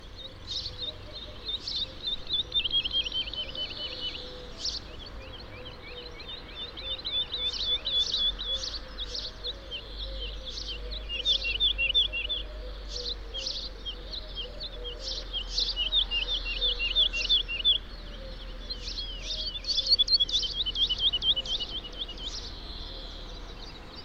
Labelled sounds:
Woodlark (Lullula arborea)
- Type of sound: song
- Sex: male
- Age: adult
- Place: Arrondissement de Parthenay (near Vasles), Deux-Sèvres, Nouvelle-Aquitaine, France
- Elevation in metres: 160
- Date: 2023-06-15 07:00